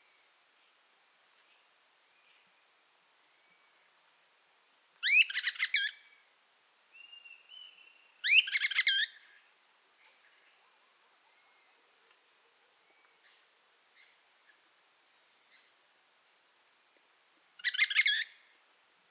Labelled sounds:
Nutting's Flycatcher (Myiarchus nuttingi)
- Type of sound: call